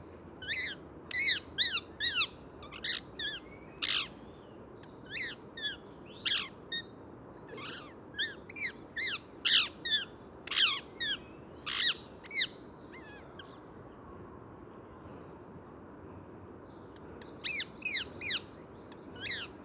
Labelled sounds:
Rose-ringed Parakeet (Psittacula krameri)
- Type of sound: song